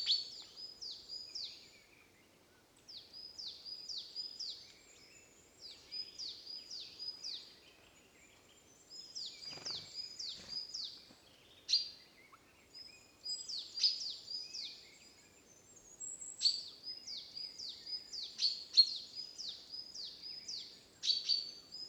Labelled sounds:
Common Chaffinch (Fringilla coelebs)
- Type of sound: call